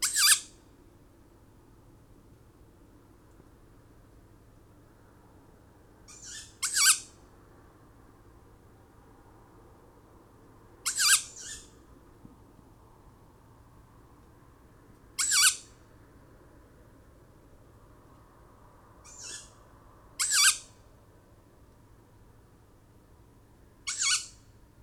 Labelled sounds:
Tawny Owl (Strix aluco)
- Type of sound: begging call